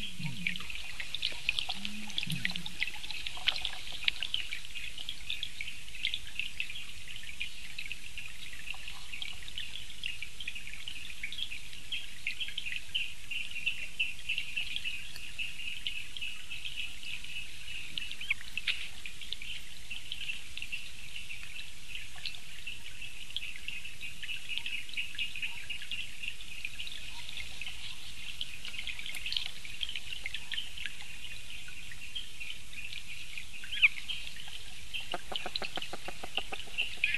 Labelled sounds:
Eurasian Bittern (Botaurus stellaris)